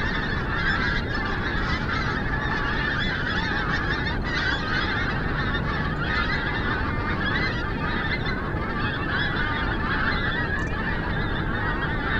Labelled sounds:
Pink-footed Goose (Anser brachyrhynchus)